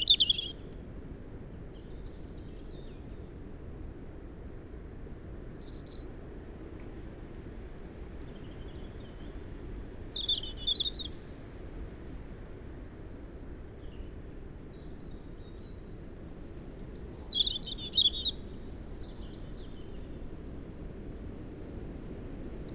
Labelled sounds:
European Robin (Erithacus rubecula)
- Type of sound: song